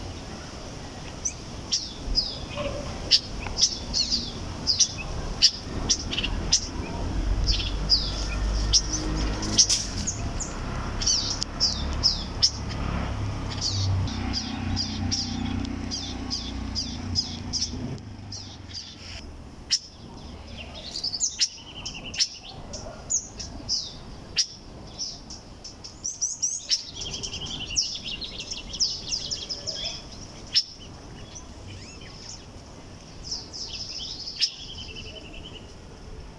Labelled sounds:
Compact Weaver (Ploceus superciliosus)